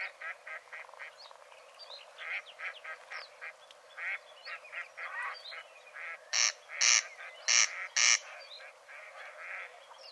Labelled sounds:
Corn Crake (Crex crex)
- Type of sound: song